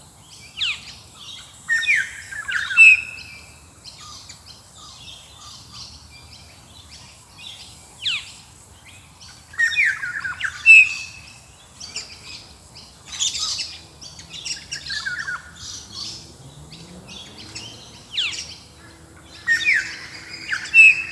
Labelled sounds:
Australasian Figbird (Sphecotheres vieilloti)
- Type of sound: song
- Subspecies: vieilloti
- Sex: male
- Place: Aspley, Brisbane City, Queensland, Australia
- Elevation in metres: 30
- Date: 2020-11-20 09:41